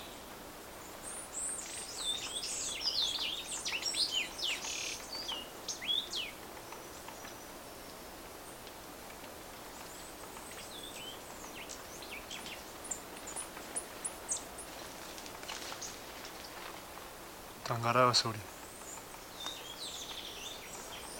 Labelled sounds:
Slaty Brushfinch (Atlapetes schistaceus)
- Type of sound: song
- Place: Sonsón, Antioquia, Vereda San Francisco, Cerro de las Palomas, Páramo de Sonsón, Colombia
- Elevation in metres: 2800
- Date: 2010-01-07 07:30
- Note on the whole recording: Ref OHM069A 2802. Second part of the XC129392. Two birds singing in open Understory in Quercus forest. Natural Vocalization. About 30m to mic